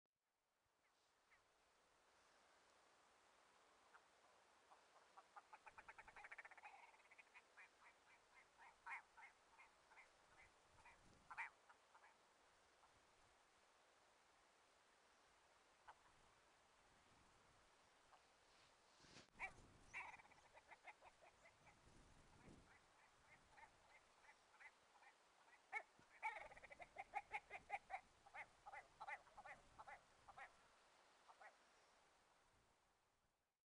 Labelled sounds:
Willow Ptarmigan (Lagopus lagopus)
- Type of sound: song
- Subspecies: scotica
- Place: Danebower, Cheshire, England, United Kingdom
- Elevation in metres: 420
- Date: 2021-03-25 15:30